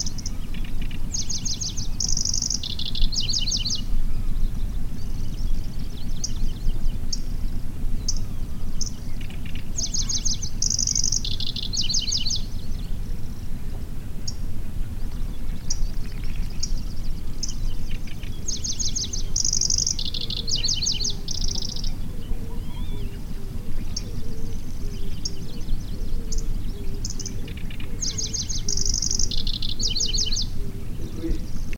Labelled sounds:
Pallas's Grasshopper Warbler (Helopsaltes certhiola)
- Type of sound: song